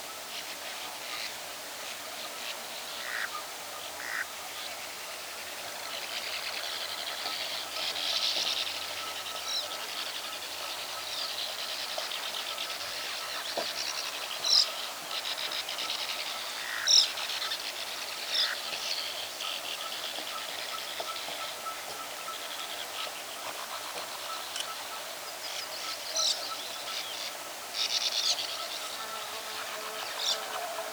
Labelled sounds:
Sand Martin (Riparia riparia)